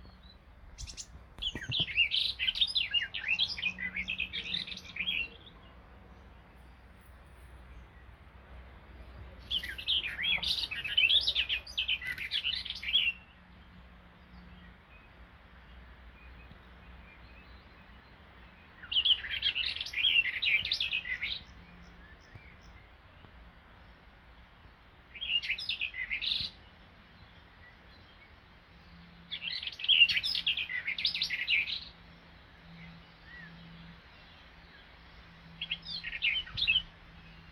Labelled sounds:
Barred Warbler (Curruca nisoria)
- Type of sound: song